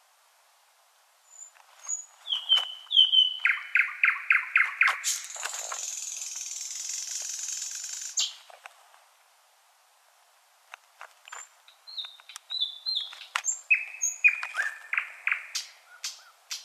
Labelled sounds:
Thrush Nightingale (Luscinia luscinia)
- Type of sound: song